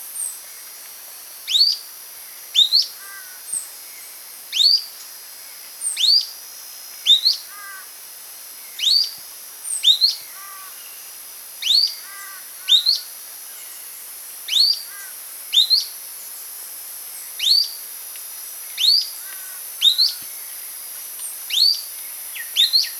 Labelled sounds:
Grey-bellied Spinetail (Synallaxis cinerascens)
- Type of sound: song